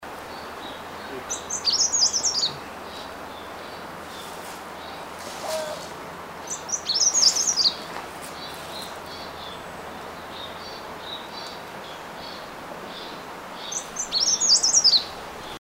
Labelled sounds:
Grey-hooded Warbler (Phylloscopus xanthoschistos)
- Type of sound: song
- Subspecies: jerdoni
- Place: Mongar, Bhutan
- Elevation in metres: 1600
- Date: 2012-11-19 09:30